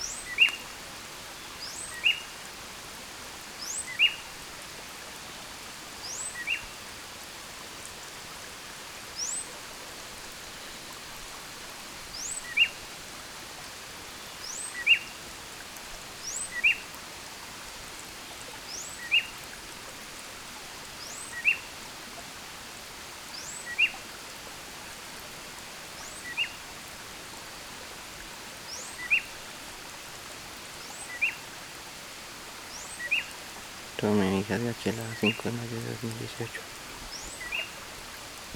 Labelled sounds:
Grey-breasted Wood Wren (Henicorhina leucophrys)
- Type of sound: song